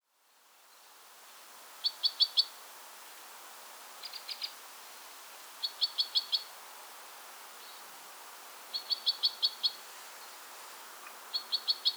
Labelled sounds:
Two-barred Crossbill (Loxia leucoptera)
- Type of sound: call
- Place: Calvin & Coyle Nature Trail, Homer, Kenai Peninsula Borough, Alaska, United States
- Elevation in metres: 10
- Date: 2023-07-29 18:30